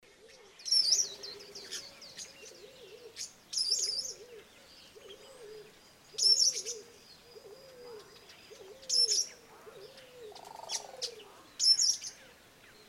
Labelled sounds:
Black-winged Lovebird (Agapornis taranta)
- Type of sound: call, flight call
- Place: Bilen Lodge, Afar Zone 3, Afar, Ethiopia
- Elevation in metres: 750
- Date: 2015-01-09 07:38